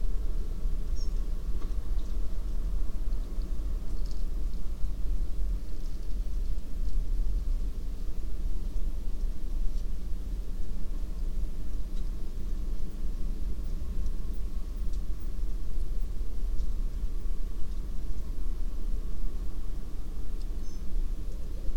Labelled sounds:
Spotted Flycatcher (Muscicapa striata)
- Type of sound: nocturnal flight call, hatchling or nestling
- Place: Rosslare Harbour, Wexford, County Wexford, Ireland
- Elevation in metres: 20
- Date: 2022-08-21 05:00